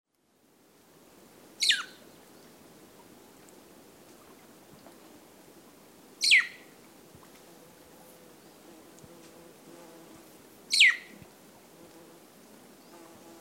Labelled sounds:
Tawny Antpitta (Grallaria quitensis)
- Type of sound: call
- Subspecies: quitensis
- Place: Lagunas de Manú, Saraguro, Loja, Ecuador
- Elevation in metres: 3400
- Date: 2013-11-06 11:30
- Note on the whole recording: Registrada en los matorrales aledaños junto a la laguna Chinchilla, la especie es algo común de escuchar en este sitio